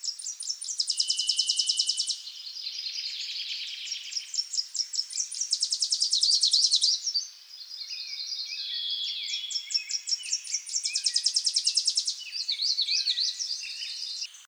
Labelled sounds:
Magnolia Warbler (Setophaga magnolia)
- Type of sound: song